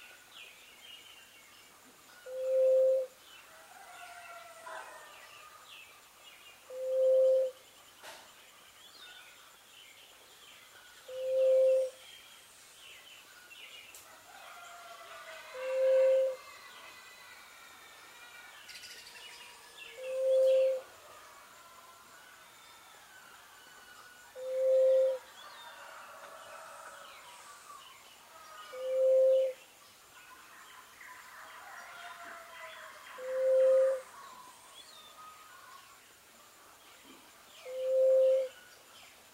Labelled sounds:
Grey-fronted Dove (Leptotila rufaxilla)
- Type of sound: song